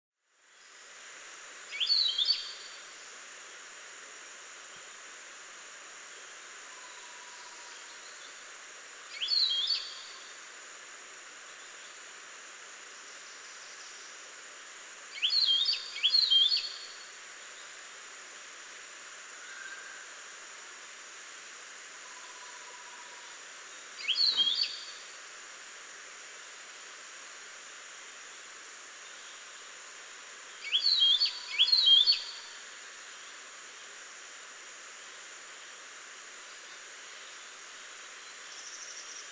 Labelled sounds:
Puff-backed Bulbul (Euptilotus eutilotus)
- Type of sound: call
- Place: Deremakot forest reserve, Sabah, Borneo, Malaysia
- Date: 2017-02-07 09:00